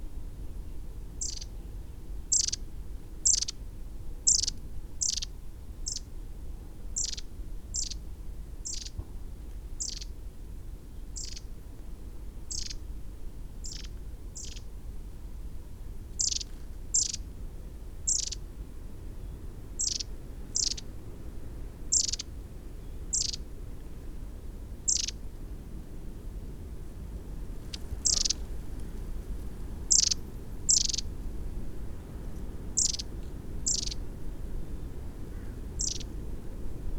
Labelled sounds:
Long-tailed Tit (Aegithalos caudatus)
- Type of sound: call
- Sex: male
- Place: Ryedale District (near Helperthorpe), North Yorkshire, England, United Kingdom
- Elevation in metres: 80
- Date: 2012-04-26 05:30
- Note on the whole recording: Long-tailed tit soundscape ... not filtered ... parabolic ... breezy